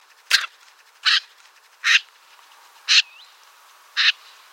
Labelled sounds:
Common Snipe (Gallinago gallinago)
- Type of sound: flight call
- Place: Hamre stadion, Vannøya, Karlsøy, Troms, Norway
- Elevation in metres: 20
- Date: 2018-09-07 07:00
- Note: Zoom F4 and Telinga parabola, bird flushed in front of me and flew away ab 30 meters before settling in tall grass. All sound uttered when in flight